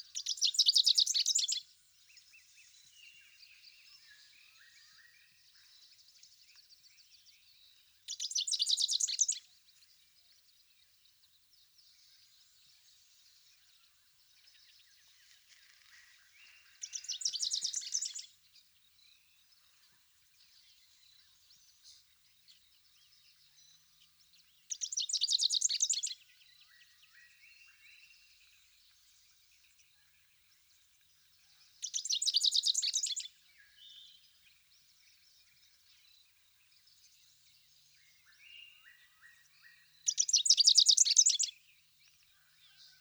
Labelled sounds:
Rufous-crowned Sparrow (Aimophila ruficeps)
- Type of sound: song